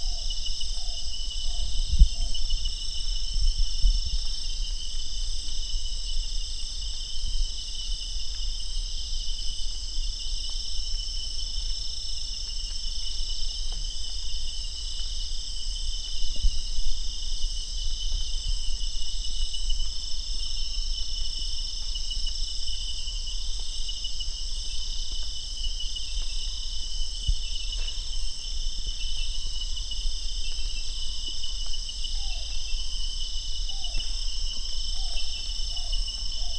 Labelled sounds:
Sjöstedt's Barred Owlet (Glaucidium sjostedti)